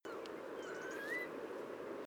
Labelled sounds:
Eurasian Curlew (Numenius arquata)
- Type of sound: flight call
- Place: Sainte-Marie-du-Mont, Manche, Normandie, France
- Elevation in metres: 0
- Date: 2020-09-21 14:00